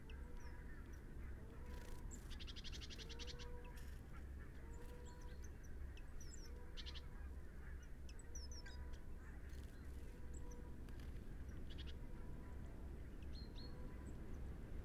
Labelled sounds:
Great Tit (Parus major)
- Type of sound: call
- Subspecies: newtoni
- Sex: male, uncertain
- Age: adult
- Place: Caerlaverock WWT, Dumfriesshire, Scotland, United Kingdom
- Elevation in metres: 10
- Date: 2022-01-31 08:36
- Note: Wren song ... dpa 4060s in parabolic to MixPre3 ... not edited ... background noise ... four birds